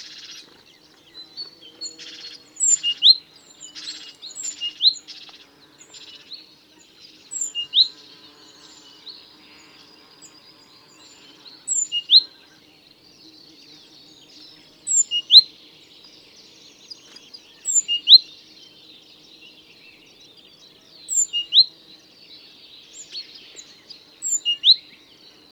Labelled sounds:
Great Tit (Parus major)
- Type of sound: call